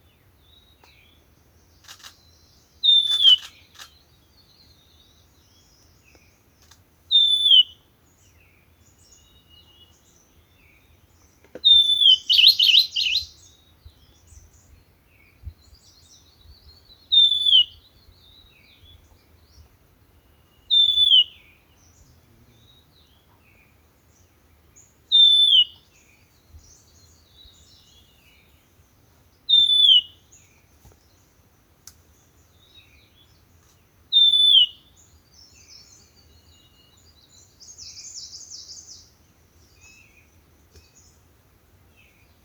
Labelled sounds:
White-throated Wren-Babbler (Napothera pasquieri)
- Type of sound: call